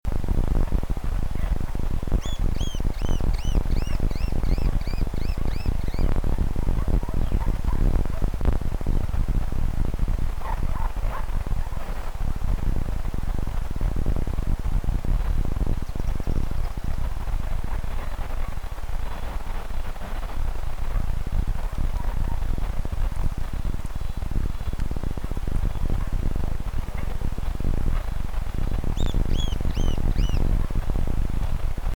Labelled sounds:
Pied-crested Tit-Tyrant (Anairetes reguloides)
- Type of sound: song
- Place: Rio Canete, Lima, Peru
- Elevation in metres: 1000
- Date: 2005-06-29 11:00
- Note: After playback of Pacific Pygmy-Owl